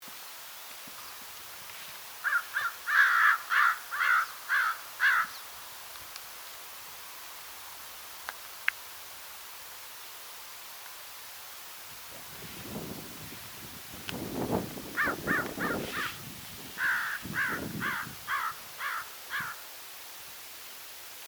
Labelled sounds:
American Crow (Corvus brachyrhynchos)
- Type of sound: call
- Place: Ely, White Pine County, Nevada, United States
- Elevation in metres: 1900
- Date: 2018-06-12 08:00
- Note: Two individuals flying over Pinyon-juniper woodland, about 200m away